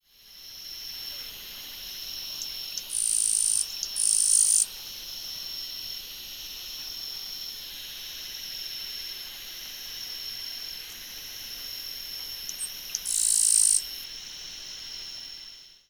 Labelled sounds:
Yellow-browed Sparrow (Ammodramus aurifrons)
- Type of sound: song
- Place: Arutam community, Ecuador
- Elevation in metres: 950
- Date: 2015-02-12 08:30